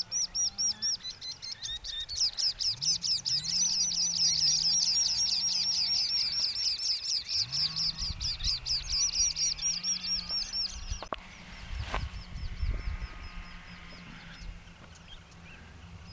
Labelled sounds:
Rufous-eared Warbler (Malcorus pectoralis)
- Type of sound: call